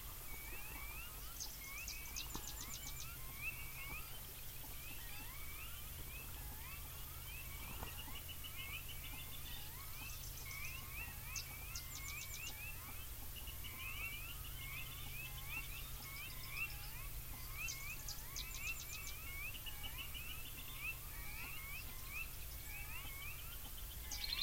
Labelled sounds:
Virginia Rail (Rallus limicola)
- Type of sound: call